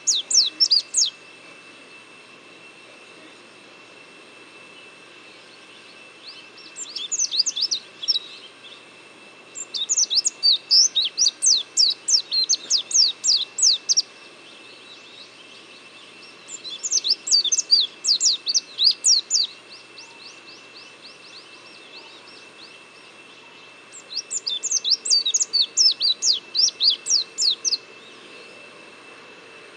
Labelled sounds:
Lowland White-eye (Zosterops meyeni)
- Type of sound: song